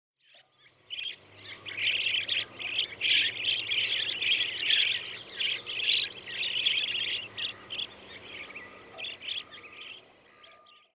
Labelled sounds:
Budgerigar (Melopsittacus undulatus)
- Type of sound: call
- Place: Sewage Treatment Plant, Exmouth, Australia
- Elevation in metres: 5
- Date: 2012-05-22 07:58
- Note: Calls of a flock flying in to drink. Recording equipment: Telinga Pro 7 Stereo Dat mic, sound devices 702